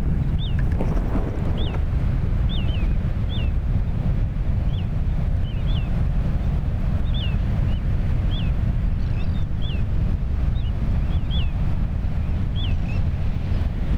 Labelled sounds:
Little Ringed Plover (Charadrius dubius)
- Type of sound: call
- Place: Mas d'Agon, Camargue, France
- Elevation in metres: 0
- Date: 2023-07-25 09:00